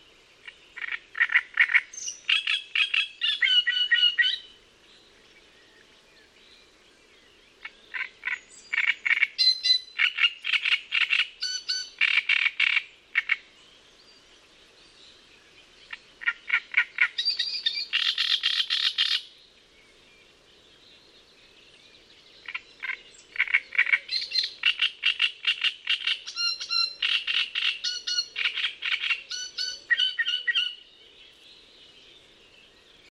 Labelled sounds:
Great Reed Warbler (Acrocephalus arundinaceus)
- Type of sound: song